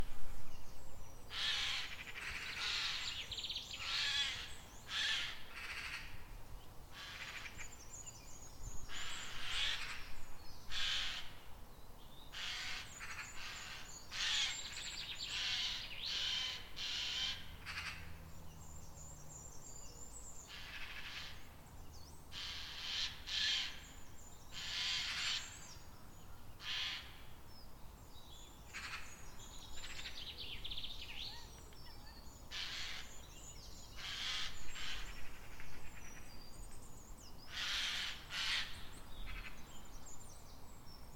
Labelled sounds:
Eurasian Jay (Garrulus glandarius)
- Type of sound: call
- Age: adult
- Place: Great Britain (near Falkirk), Falkirk, Scotland, United Kingdom
- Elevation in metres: 10
- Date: 2022-02-27 10:30
- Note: Recorded using Tascam DR-07X